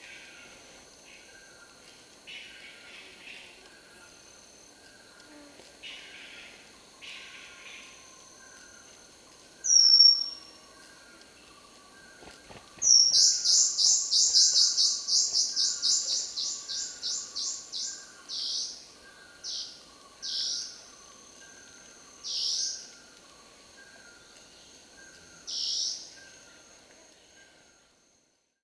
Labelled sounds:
White-crowned Forktail (Enicurus leschenaulti)
- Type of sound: call